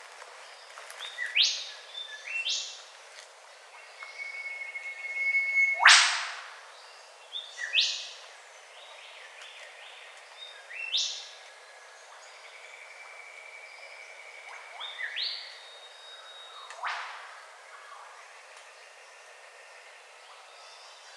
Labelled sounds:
Eastern Whipbird (Psophodes olivaceus)
- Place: Oreilly campground (near O'Reilly), Scenic Rim Regional, Queensland, Australia
- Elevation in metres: 900
- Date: 2023-10-02 07:00